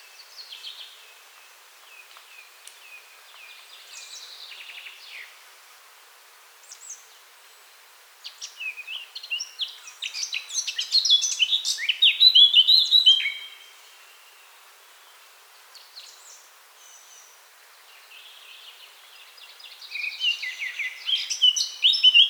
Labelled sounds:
Eurasian Blackcap (Sylvia atricapilla)
- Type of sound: song